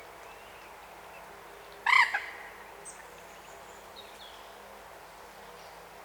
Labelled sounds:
Common Moorhen (Gallinula chloropus)
- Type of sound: call
- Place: Alter Flugplatz in Frankfurt-Bonames (near Frankfurt am Main), Darmstadt, Hessen, Germany
- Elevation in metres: 100
- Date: 2022-09-11 09:30